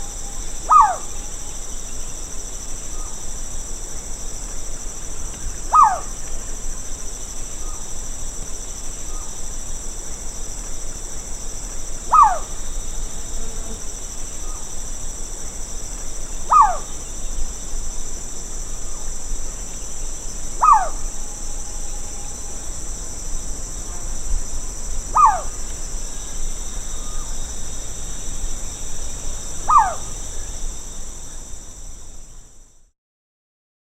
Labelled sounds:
Bornean Banded Pitta (Hydrornis schwaneri)
- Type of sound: song